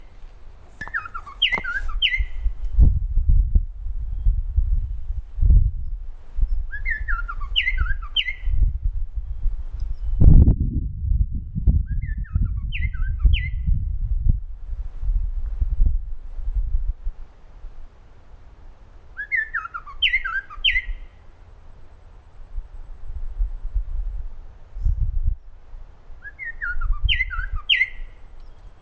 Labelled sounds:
Rüppell's Robin-Chat (Cossypha semirufa)
- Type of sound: masl approx song
- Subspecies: intercedens
- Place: Castle Lodge Mount Kenya, Kenya
- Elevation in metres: 2055
- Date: 2023-04-02 14:00